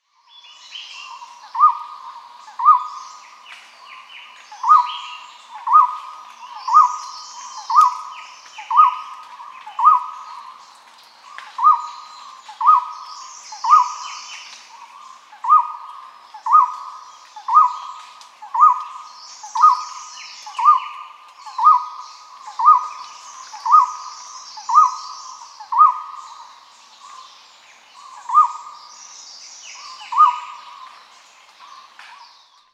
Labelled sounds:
Golden-throated Barbet (Psilopogon franklinii)
- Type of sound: song
- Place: Doi Inthanon National Park, Chiang Mai, Thailand
- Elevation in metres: 1600
- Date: 2014-12-09 09:30